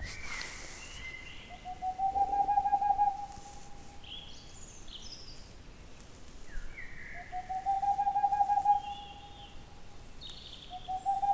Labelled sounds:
Boreal Owl (Aegolius funereus)
- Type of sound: song